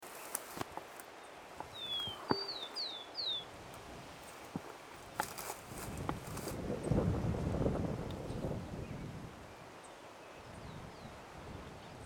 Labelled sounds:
Rufous-collared Sparrow (Zonotrichia capensis)
- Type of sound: song
- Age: adult
- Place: Barra do Quaraí, Rio Grande do Sul, Brazil
- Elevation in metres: 50
- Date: 2019-11-26 07:00